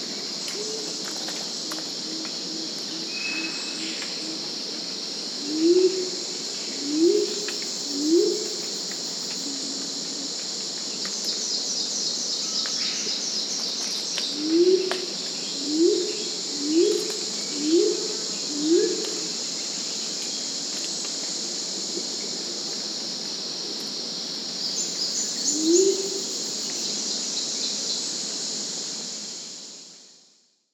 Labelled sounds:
Superb Fruit Dove (Ptilinopus superbus)
- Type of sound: song